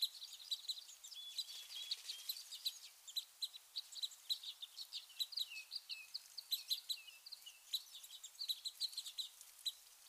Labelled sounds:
Red Crossbill (Loxia curvirostra)